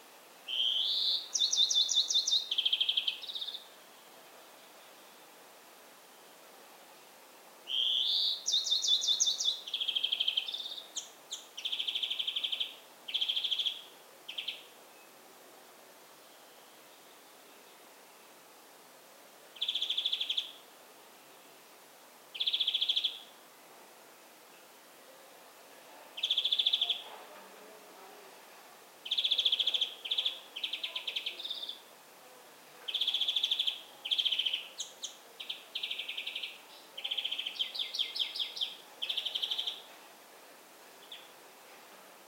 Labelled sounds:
European Greenfinch (Chloris chloris)
- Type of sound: song